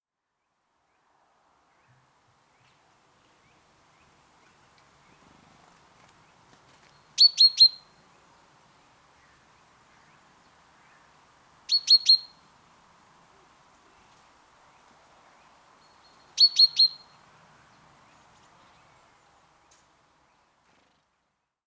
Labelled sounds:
Great Tit (Parus major)
- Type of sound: call
- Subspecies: major
- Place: Järveküla, Tarvastu Parish, Viljandi County, Estonia
- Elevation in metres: 50
- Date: 2019-12-26 13:30